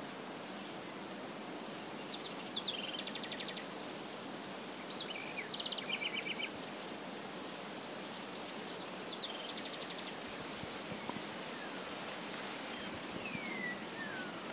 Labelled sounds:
Yellow-browed Sparrow (Ammodramus aurifrons)
- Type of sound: song